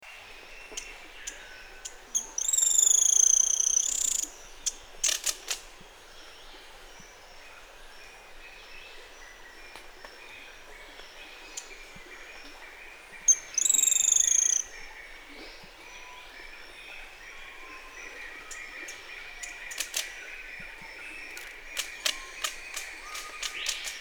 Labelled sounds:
Golden-crowned Spadebill (Platyrinchus coronatus)
- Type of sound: song
- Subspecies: coronatus
- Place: Explorer's Inn, Tambopata, Peru
- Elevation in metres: 150
- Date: 2011-04-10 07:00
- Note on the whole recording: natural vocalization; wing noise and song from one of a pair of highly agitated birds. Most of the wing noise given on fairly long horizontal flights between perches